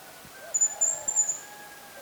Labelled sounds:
Blue-cheeked Flowerpecker (Dicaeum maugei)
- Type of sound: song
- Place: Otan, Semau Island, Indonesia
- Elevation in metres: 10
- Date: 2012-08-12 09:00
- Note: In regenerating tropical dry forest